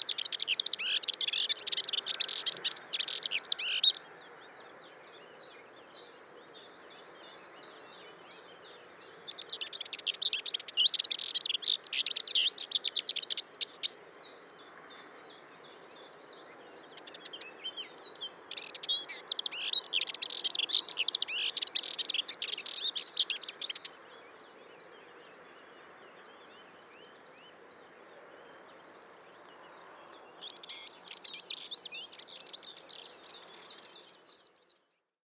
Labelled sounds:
Western Subalpine Warbler (Curruca iberiae)
- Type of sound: song